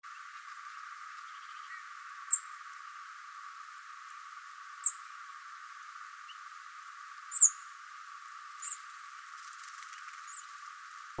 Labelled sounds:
Hawfinch (Coccothraustes coccothraustes)
- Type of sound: call
- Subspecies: coccothraustes
- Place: Cheboksary, gorod Cheboksary, Республика Чувашская - Чувашия, Russian Federation
- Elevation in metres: 190
- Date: 2014-12-12 10:00